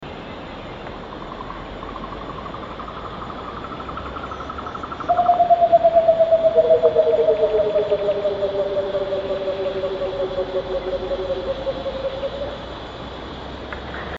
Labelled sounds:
Malagasy Coucal (Centropus toulou)
- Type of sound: song
- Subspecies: toulou
- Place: Ampijoroa Station, Ankarafonsika NP, Mahajanga Prov., Madagascar
- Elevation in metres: 120
- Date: 2010-11-21 11:25